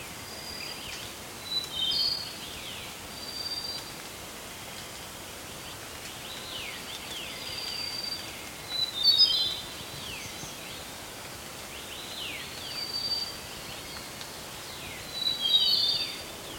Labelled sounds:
White-tailed Robin (Myiomela leucura)
- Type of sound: song
- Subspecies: montium
- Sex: male
- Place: Taiwan, Nantou County, Taiwan Province
- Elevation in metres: 1100
- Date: 1983-03-29 07:40
- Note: One male in dense bamboo stands, dripping after rain